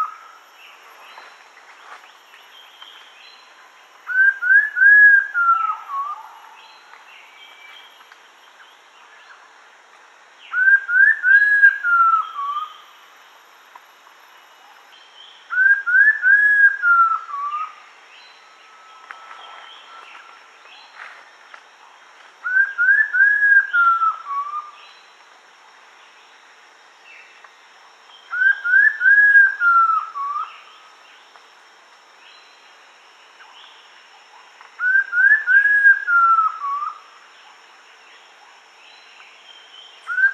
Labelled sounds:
Black-throated Wren-Babbler (Turdinus atrigularis)
- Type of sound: song